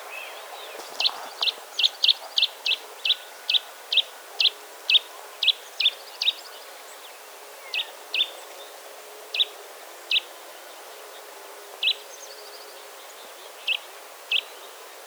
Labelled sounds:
Eurasian Nuthatch (Sitta europaea)
- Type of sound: call
- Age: adult
- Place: Ervedal, Avis, Portalegre, Portugal
- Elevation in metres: 200
- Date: 2024-01-09 10:30